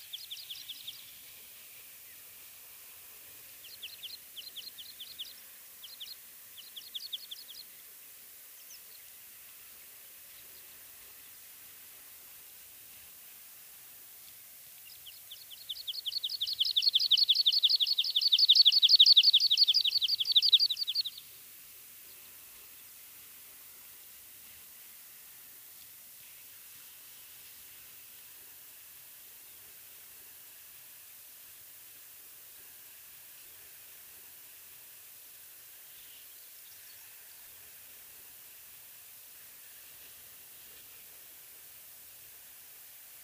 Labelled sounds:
Buff-bellied Pipit (Anthus rubescens)